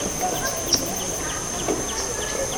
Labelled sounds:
White-tailed Blue Flycatcher (Elminia albicauda)
- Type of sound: call
- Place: Bitanwa School Trail, Ruhija, Bwindi Impenetrable Forest, Uganda
- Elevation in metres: 2300
- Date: 2018-05-24 16:00
- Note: A fragment only was all I got